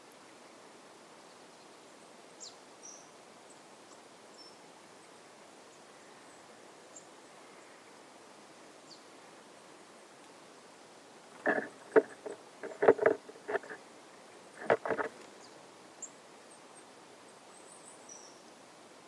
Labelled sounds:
Marsh Tit (Poecile palustris)